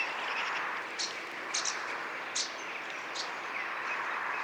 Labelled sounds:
Eurasian Wren (Troglodytes troglodytes)
- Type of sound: call, call like Cetti's Warbler
- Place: Le Mesnil-Saint-Denis, Yvelines, Île-de-France, France
- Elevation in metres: 170
- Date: 2020-12-07 07:45